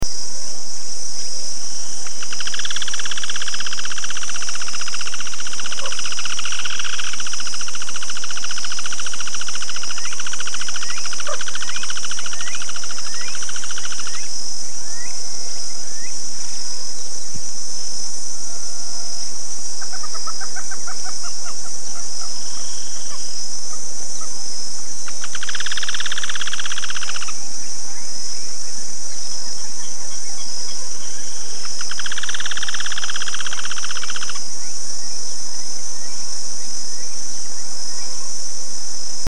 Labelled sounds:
Yellow-chinned Spinetail (Certhiaxis cinnamomeus)
- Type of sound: song
- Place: Reserva Ecológica de Guapiaçu, RJ, Brazil
- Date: 2007-04-02 8:00